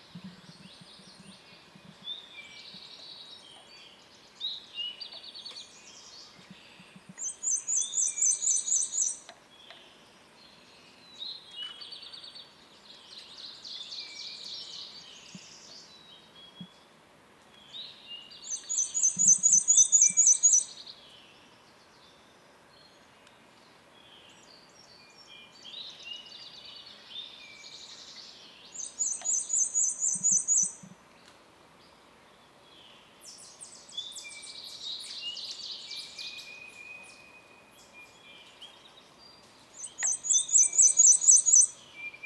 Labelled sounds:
Black-and-white Warbler (Mniotilta varia)
- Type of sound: song